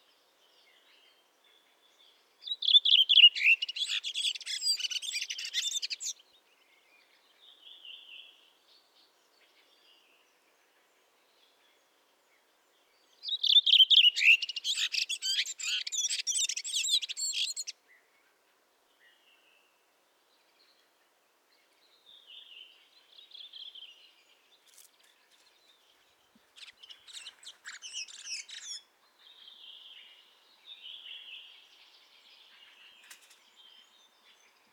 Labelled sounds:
Redwing (Turdus iliacus)